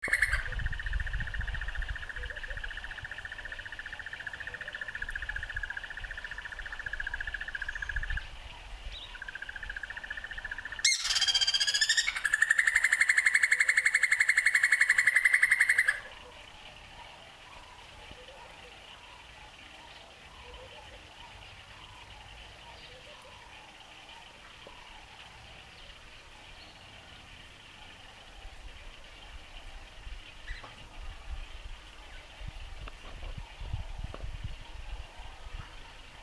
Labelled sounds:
Crested Barbet (Trachyphonus vaillantii)
- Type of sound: call
- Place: Fleurdal, Bloemfontein, Free State, South Africa
- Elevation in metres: 1400
- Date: 2020-03-27 10:00